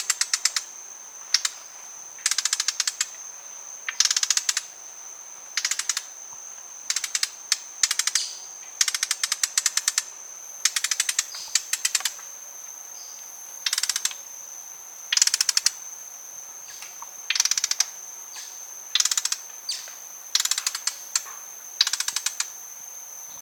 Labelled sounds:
Grey-breasted Wood Wren (Henicorhina leucophrys)
- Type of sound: call